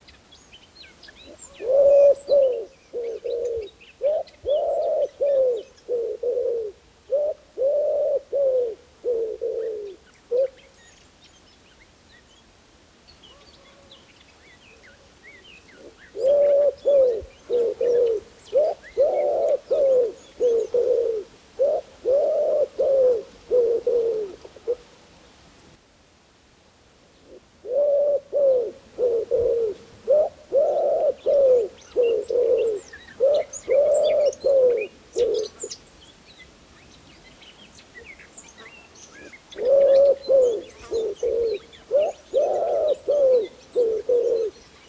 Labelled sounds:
Common Wood Pigeon (Columba palumbus)
- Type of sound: call
- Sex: male
- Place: Località Poderone, Magliano in Toscana, Grosseto, Italy
- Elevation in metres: 130
- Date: 2004-07-11 19:00